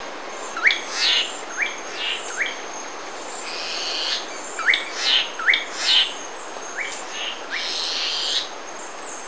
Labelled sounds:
Shining Flycatcher (Myiagra alecto)
- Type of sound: call
- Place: Merauke, Indonesia
- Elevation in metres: 1
- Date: 2019-08-29 17:14